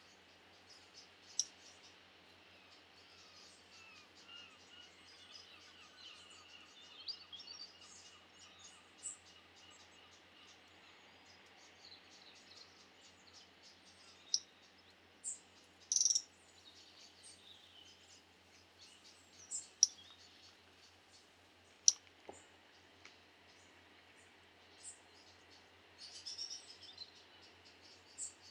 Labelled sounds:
Red-breasted Flycatcher (Ficedula parva)
- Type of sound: call